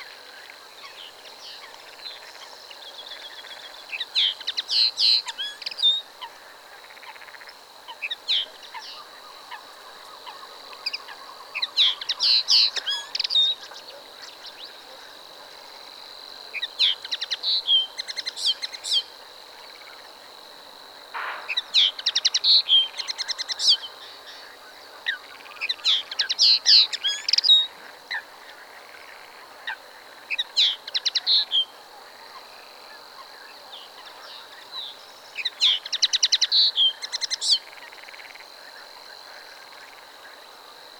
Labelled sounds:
Common Linnet (Linaria cannabina)
- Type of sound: song